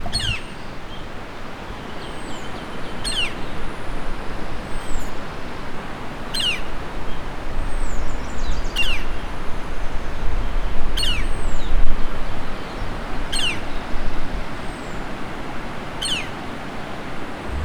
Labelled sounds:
Northern Flicker (Colaptes auratus)
- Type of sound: song
- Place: Missoula, Missoula County, Montana, United States
- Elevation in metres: 950
- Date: 2018-05-23 11:22